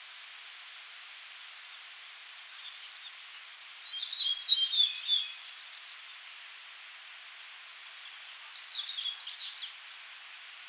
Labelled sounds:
Ortolan Bunting (Emberiza hortulana)
- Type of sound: song